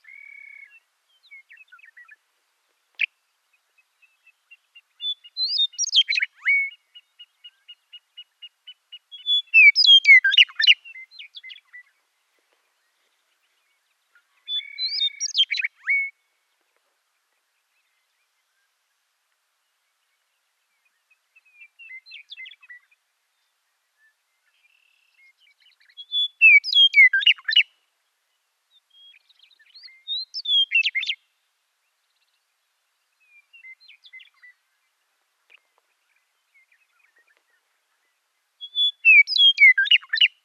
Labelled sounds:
Western Meadowlark (Sturnella neglecta)
- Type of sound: song